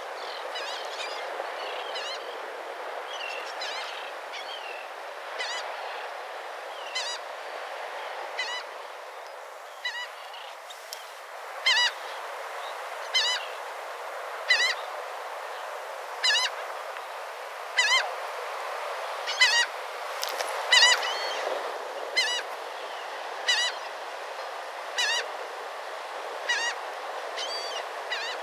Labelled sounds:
Common Tern (Sterna hirundo)
- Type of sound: call